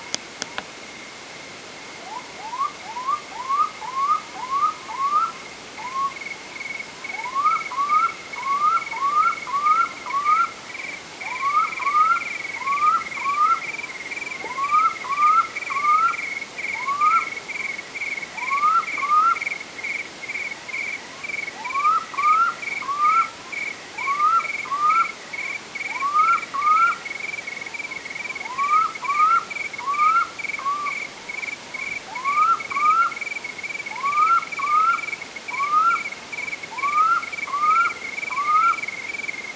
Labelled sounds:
Fiery-necked Nightjar (Caprimulgus pectoralis)
- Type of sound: call, song
- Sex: female, male
- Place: Breede River DC, Cape Winelands, Western Cape, South Africa
- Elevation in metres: 440
- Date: 2016-05-18 22:03
- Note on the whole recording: Clucking and kwoop-kwoop duet of pair followed by standard "Good lord deliver us" call. 00:00 Clucking 01:20 Clucking turns to "kwooping" 02:31 Standard call